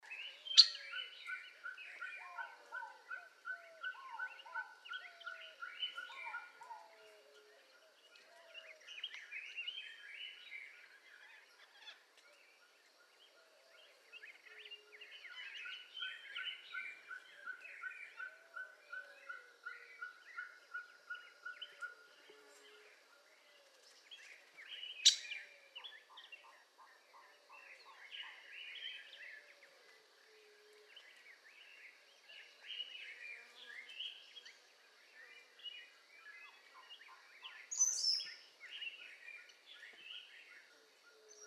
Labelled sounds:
Ladder-backed Woodpecker (Dryobates scalaris)
- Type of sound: call
- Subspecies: sinaloensis
- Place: Cañón Cieneguilla, Alamos, Sonora, MX, Mexico
- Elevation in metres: 400
- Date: 2018-07-22 07:33